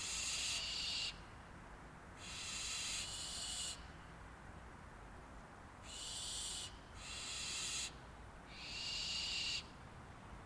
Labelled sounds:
Western Barn Owl (Tyto alba)